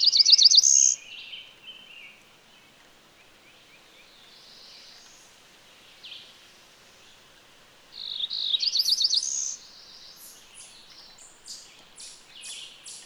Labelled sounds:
Cerulean Warbler (Setophaga cerulea)
- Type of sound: song